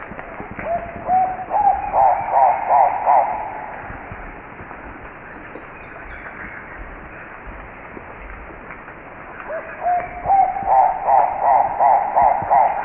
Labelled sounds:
Livingstone's Turaco (Tauraco livingstonii)
- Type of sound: song
- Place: Suni camp, Chita Forest, southern Udzungwa Scarp, Tanzania
- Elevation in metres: 1502
- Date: 2019-07-20 07:28